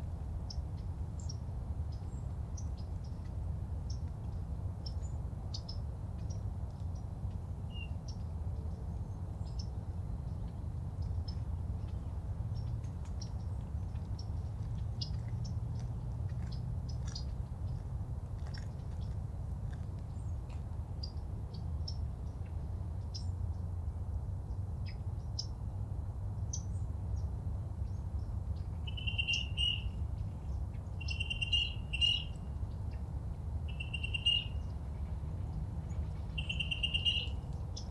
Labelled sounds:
Virginia Rail (Rallus limicola)
- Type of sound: call